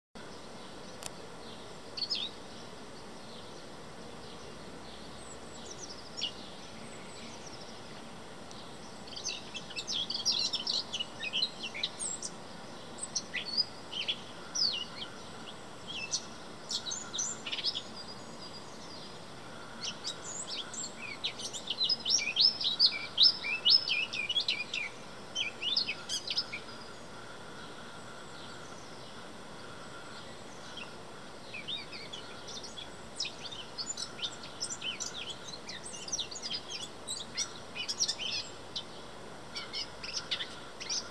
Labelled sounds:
Eurasian Blackcap (Sylvia atricapilla)
- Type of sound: song
- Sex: male
- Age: adult
- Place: Chalon-sur-Saône, Saône-et-Loire, Bourgogne-Franche-Comté, France
- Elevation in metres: 180
- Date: 2020-04-12 07:30